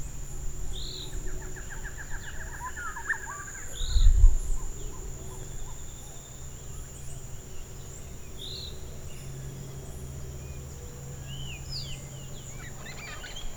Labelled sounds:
Black-bellied Wren (Pheugopedius fasciatoventris)
- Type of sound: song